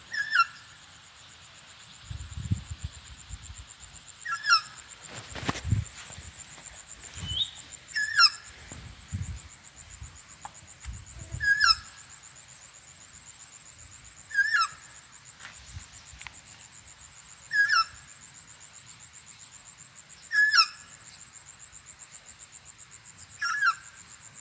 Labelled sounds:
Silver-crowned Friarbird (Philemon argenticeps)
- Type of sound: call
- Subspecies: argenticeps
- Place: Litchfield Park, Un-Incorporated Area, Northern Territory, Australia
- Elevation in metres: 120
- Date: 2021-08-20 14:40